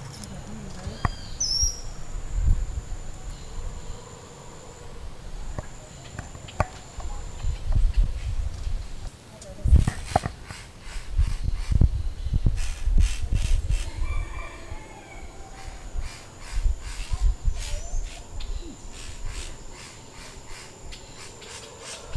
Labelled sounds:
Red-throated Ant Tanager (Habia fuscicauda)
- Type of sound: call